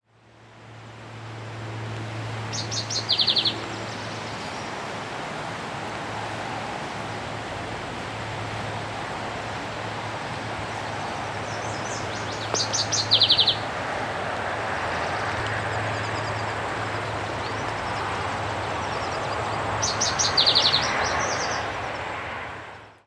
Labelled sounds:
Spotted Towhee (Pipilo maculatus)
- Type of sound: song
- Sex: male
- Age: adult
- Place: Old St Vrain Rd, Boulder Cty, CO, United States
- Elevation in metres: 1700
- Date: 2023-08-05 10:04
- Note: Song from hillside with rabbit brush, tall grasses, mountian mahogny, and ponderosa pines